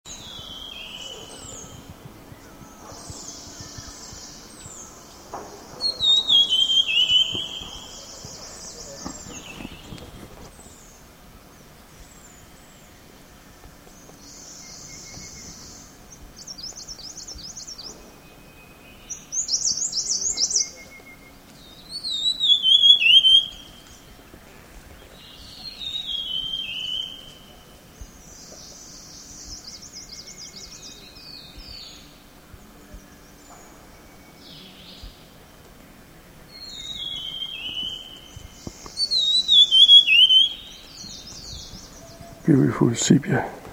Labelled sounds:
Beautiful Sibia (Heterophasia pulchella)
- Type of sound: song
- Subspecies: nigroauritus
- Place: Eagles Nest, India
- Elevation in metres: 2700
- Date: 2013-04-04 09:30